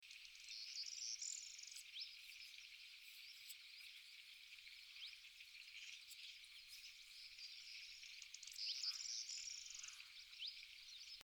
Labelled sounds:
Corn Bunting (Emberiza calandra)
- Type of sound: song
- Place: Comarca Centro (near Tejeda), Las Palmas, Canarias, Spain
- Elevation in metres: 900
- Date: 2017-02-17 07:30